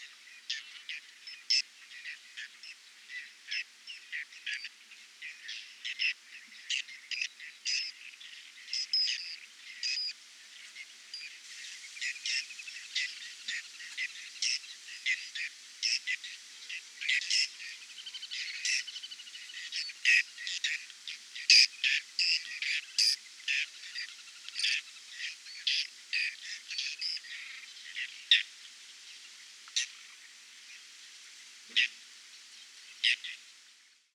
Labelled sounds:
Whiskered Tern (Chlidonias hybrida)
- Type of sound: flight call